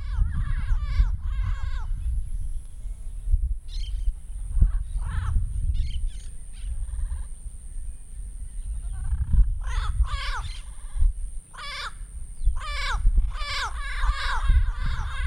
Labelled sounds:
Yellow-naped Amazon (Amazona auropalliata)
- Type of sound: masl approx song